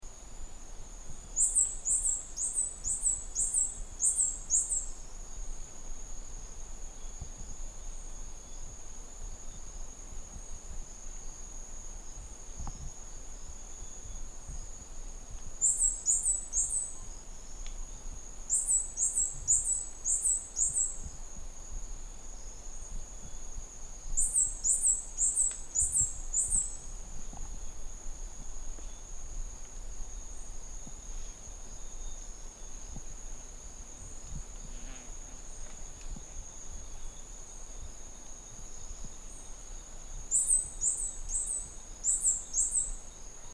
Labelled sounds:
White-chinned Sapphire (Chlorestes cyanus)
- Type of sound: song
- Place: Taquara - Belmonte, Bahia, Brazil
- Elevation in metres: 220
- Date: 2012-05-10 06:30
- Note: FNJV 29806 - Casa da Floresta